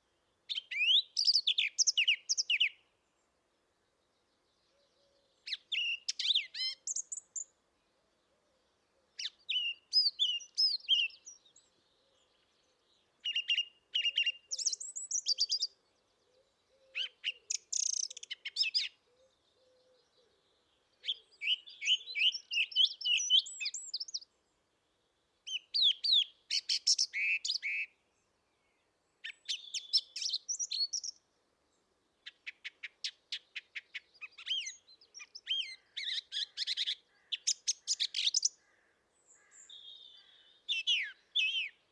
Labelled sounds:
Song Thrush (Turdus philomelos)